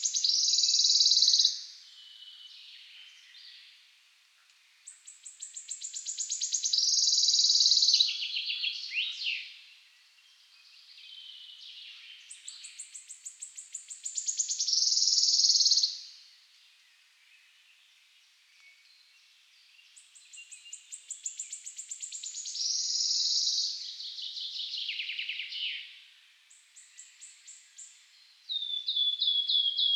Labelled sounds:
Wood Warbler (Phylloscopus sibilatrix)
- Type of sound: song